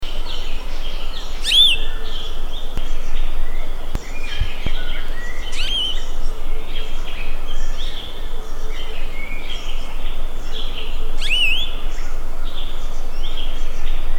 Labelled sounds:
Scarlet Finch (Carpodacus sipahi)
- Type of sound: call
- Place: Eaglenest Wildlife Sanctuary, Arunachal Pradesh, India
- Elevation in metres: 2150
- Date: 2012-04-21 09:00
- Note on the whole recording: Same bird as on XC100895 - series of call notes from female on top of tall bare tree